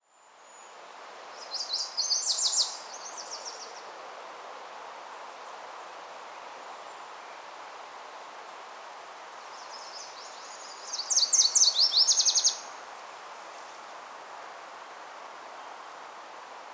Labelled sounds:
American Yellow Warbler (Setophaga aestiva)
- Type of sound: song
- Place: Chehalis, Lewis County, Washington, United States
- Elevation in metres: 60
- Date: 2018-05-15 18:35